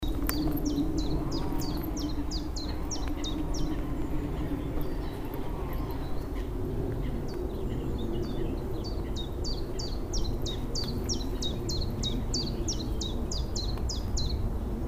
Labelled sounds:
Common Chiffchaff (Phylloscopus collybita)
- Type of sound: song
- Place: Epping Forest, Greater London, England, United Kingdom
- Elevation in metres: 30
- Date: 2013-05-13 13:00
- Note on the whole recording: Chiffchaff singing in a tree nearish to the lake, about 10m up. Sunny day. Recorded direct to MP3 with no editing, Edirol R09